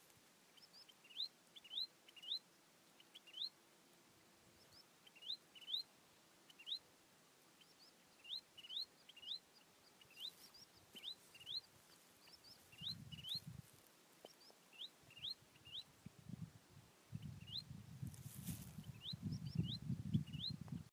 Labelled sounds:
Spotted Sandpiper (Actitis macularius)